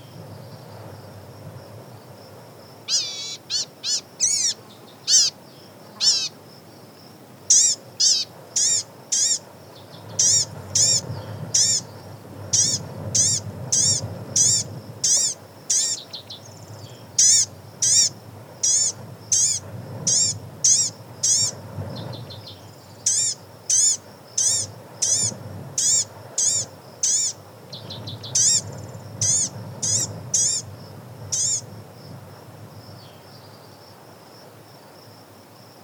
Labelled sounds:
Blue-grey Gnatcatcher (Polioptila caerulea)
- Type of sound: call